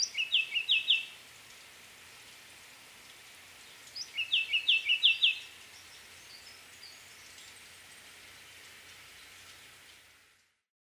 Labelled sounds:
Ruby-crowned Kinglet (Corthylio calendula)
- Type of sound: song